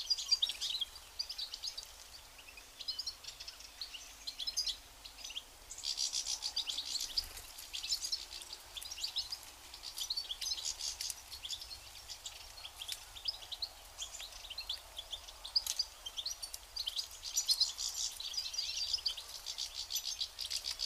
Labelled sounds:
European Goldfinch (Carduelis carduelis)